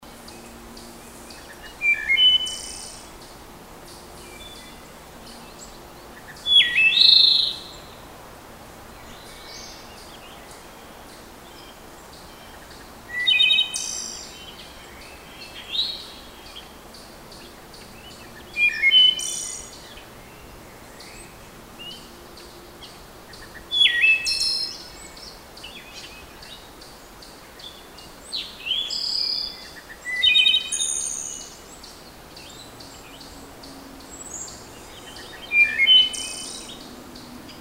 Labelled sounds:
Wood Thrush (Hylocichla mustelina)
- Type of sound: song
- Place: Cherokee Woodlot, Knoxville, Tennessee, United States
- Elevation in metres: 150
- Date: 2011-05-01